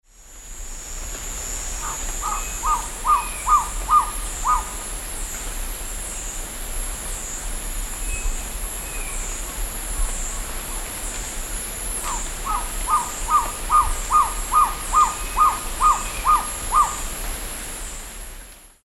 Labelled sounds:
Choco Trogon (Trogon comptus)
- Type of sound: song
- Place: Esmeraldas: Corriente Grande, Río Chimbagal, Ecuador
- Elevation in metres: 140
- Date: 2001-04-22